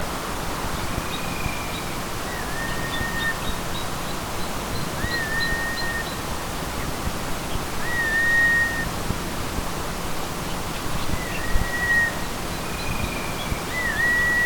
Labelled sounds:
Fan-tailed Cuckoo (Cacomantis flabelliformis)
- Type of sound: song
- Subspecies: excitus
- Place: Grasberg, Freeport, Snow Mts, Papua, Indonesia
- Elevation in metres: 4500
- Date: 1997-08-01 12:55
- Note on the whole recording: whistle song